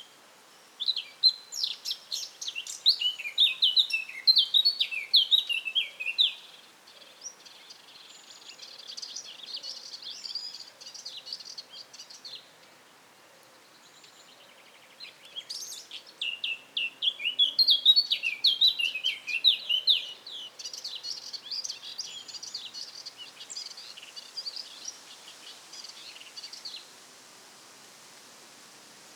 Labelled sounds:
Eurasian Blackcap (Sylvia atricapilla)
- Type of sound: song